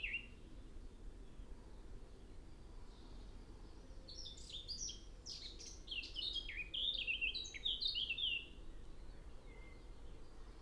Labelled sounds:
Eurasian Blackcap (Sylvia atricapilla)
- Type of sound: song